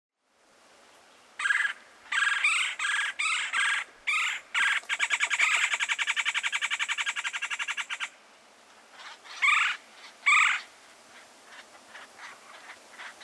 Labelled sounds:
Red-bellied Woodpecker (Melanerpes carolinus)
- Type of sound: call, drumming
- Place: Flamingo Campground, Everglades National Park, Florida, United States
- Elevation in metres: 0
- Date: 2014-05-24 17:46
- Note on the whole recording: around a dozen Red-bellied Woodpeckers socializing on and around a particular tree, some also flying around and calling a little in campground with scattered trees